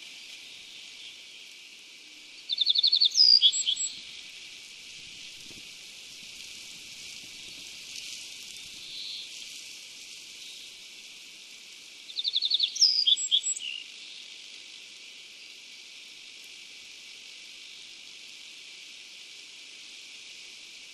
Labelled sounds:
Little Bunting (Emberiza pusilla)
- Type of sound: song